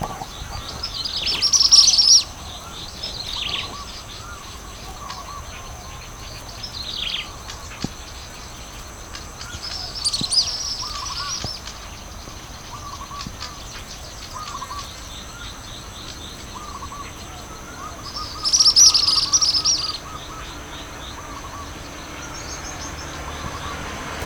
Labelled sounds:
Asian Palm Swift (Cypsiurus balasiensis)
- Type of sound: call
- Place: Bangkok, Krung Thep Maha Nakhon, Thailand
- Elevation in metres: 0
- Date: 2022-01-07 08:00